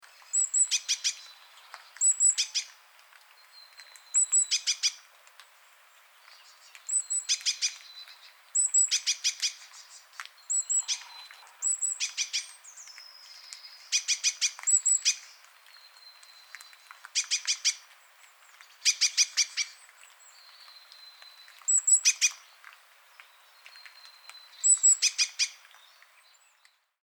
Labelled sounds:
Great Tit (Parus major)
- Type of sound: alarm call
- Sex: male
- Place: Gmina Iłowo-Osada (near Narzym), Działdowo County, Warmian-Masurian Voivodeship, Poland
- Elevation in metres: 170
- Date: 2014-02-23 09:00